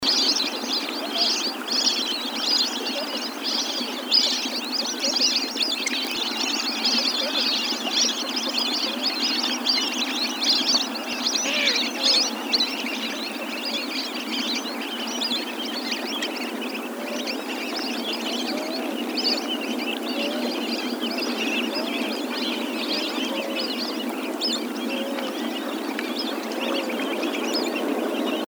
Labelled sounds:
Lesser Whistling Duck (Dendrocygna javanica)
- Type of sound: flight call
- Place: Ang Trapeang Thmaw, Cambodia
- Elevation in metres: 20
- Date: 2013-03-14 13:40